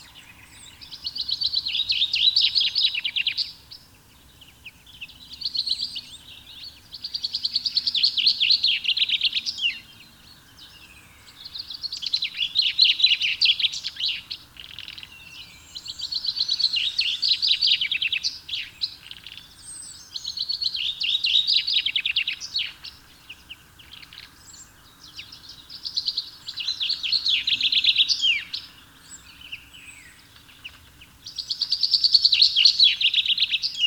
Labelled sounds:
Common Chaffinch (Fringilla coelebs)
- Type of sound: song